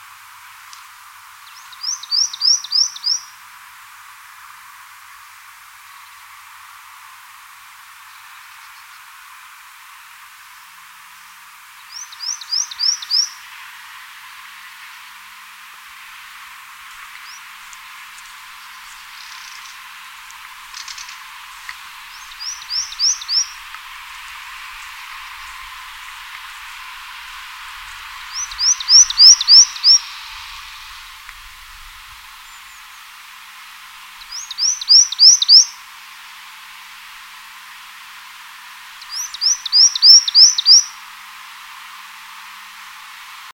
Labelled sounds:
Marsh Tit (Poecile palustris)
- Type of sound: song